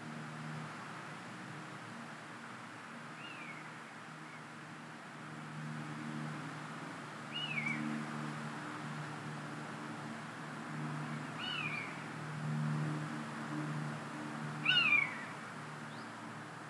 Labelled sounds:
Common Buzzard (Buteo buteo)
- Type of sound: flight call